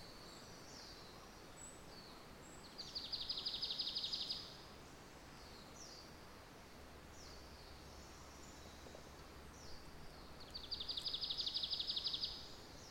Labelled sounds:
Hume's Treecreeper (Certhia manipurensis)
- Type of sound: song